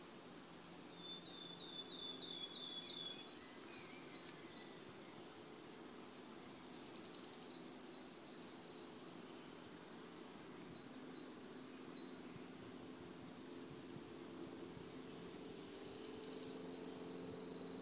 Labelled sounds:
Wood Warbler (Phylloscopus sibilatrix)
- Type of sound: song